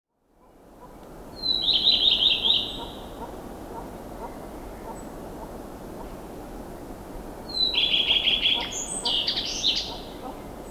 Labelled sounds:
Common Redstart (Phoenicurus phoenicurus)
- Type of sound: song
- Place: Älvdalen Municipality, Dalarna County, Sweden
- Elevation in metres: 700
- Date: 2022-05-30 02:00